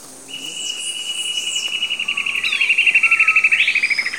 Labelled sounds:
White-browed Antbird (Myrmoborus leucophrys)
- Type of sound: song
- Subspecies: leucophrys
- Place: Humaitá, Amazonas, Brazil
- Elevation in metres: 80
- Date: 2018-07-29 09:00